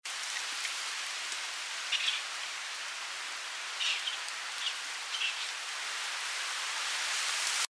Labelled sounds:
Pale-crested Woodpecker (Celeus lugubris)
- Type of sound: call
- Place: La Verde, Estancia El Cutal, Beni Department, Bolivia
- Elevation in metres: 140
- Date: 2009-09-10 18:00